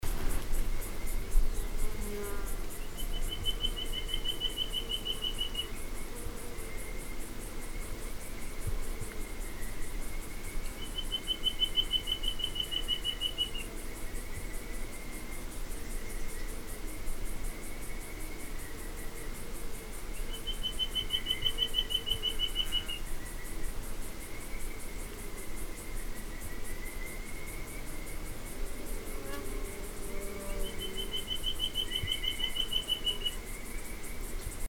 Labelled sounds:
Rufous-breasted Antpitta (Grallaricula leymebambae)
- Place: Chucho Acha, Peru
- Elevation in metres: 3050
- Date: 2007-05-28